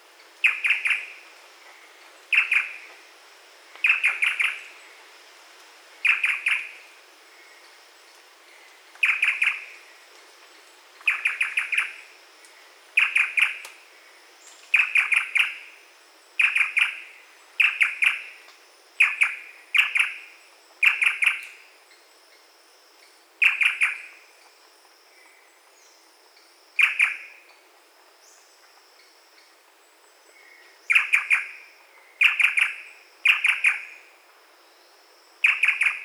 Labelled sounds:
Blue-backed Manakin (Chiroxiphia pareola)